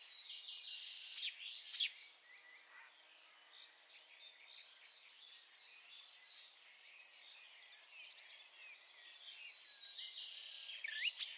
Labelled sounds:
Marsh Warbler (Acrocephalus palustris)
- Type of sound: song